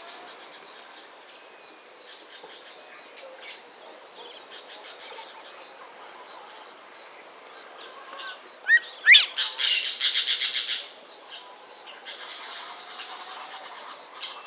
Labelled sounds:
Crested Bobwhite (Colinus cristatus)
- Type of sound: song